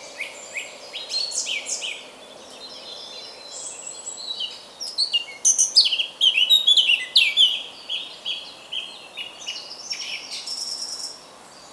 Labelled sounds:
Eurasian Blackcap (Sylvia atricapilla)
- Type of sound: song